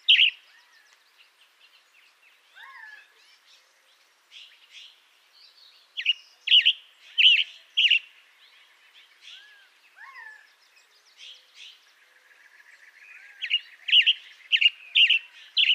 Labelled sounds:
Western Tanager (Piranga ludoviciana)
- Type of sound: song